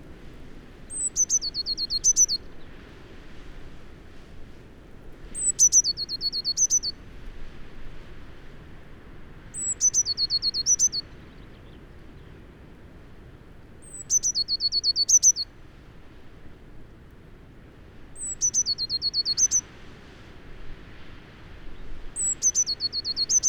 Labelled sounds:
Eurasian Blue Tit (Cyanistes caeruleus)
- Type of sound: call